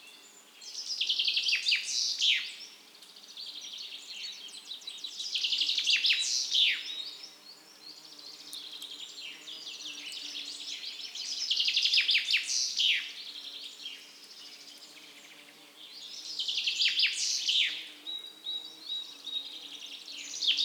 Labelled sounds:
Common Chaffinch (Fringilla coelebs)
- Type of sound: song